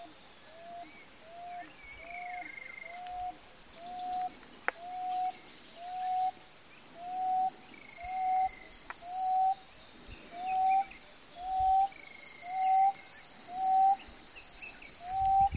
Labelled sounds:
Red-chested Flufftail (Sarothrura rufa)
- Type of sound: call
- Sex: male
- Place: Choma, Southern, Zambia
- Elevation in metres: 1400
- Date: 2015-02-02 16:30
- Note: Calls of male given from dense reedbeds